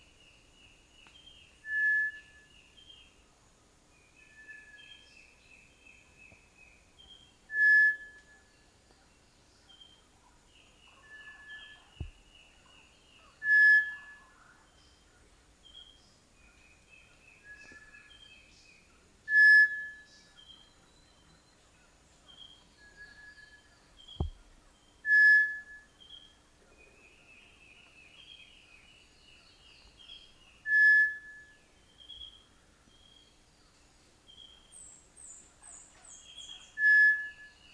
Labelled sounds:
Cinereous Tinamou (Crypturellus cinereus)
- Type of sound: song